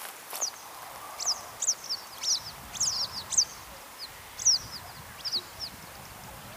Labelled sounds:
Western Yellow Wagtail (Motacilla flava)
- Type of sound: flight call
- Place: Tramelo (X), Aljezur, Faro, Portugal
- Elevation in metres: 100
- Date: 2020-10-08 19:30